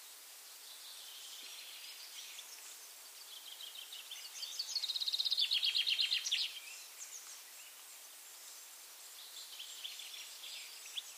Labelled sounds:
European Goldfinch (Carduelis carduelis)